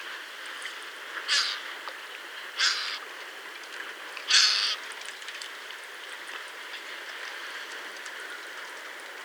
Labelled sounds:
Audouin's Gull (Ichthyaetus audouinii)
- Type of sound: call
- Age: adult
- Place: Santa-Maria-Poggio, Haute-Corse, Corse, France
- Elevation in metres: 0
- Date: 2019-04-11 08:00